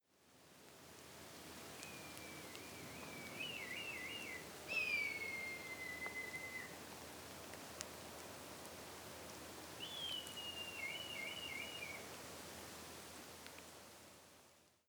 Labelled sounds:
Red Kite (Milvus milvus)
- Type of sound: call
- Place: Enzkreis (near Mühlacker), Karlsruhe, Baden-Württemberg, Germany
- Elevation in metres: 320
- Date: 2018-10-01 17:45